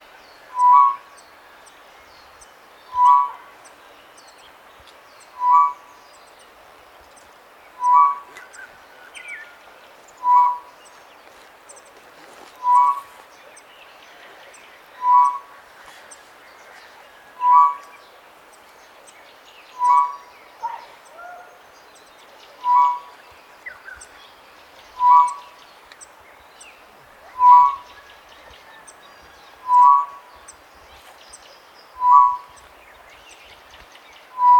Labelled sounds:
Ethiopian Boubou (Laniarius aethiopicus)
- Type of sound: song
- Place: Wondo Genet, Ethiopia
- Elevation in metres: 2100
- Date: 2011-01-31 06:09
- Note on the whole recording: duetting song; aka Ethiopian Boubou